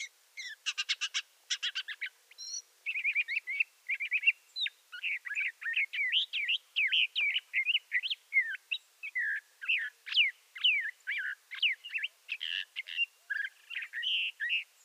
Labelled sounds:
Northern Mockingbird (Mimus polyglottos)
- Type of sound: song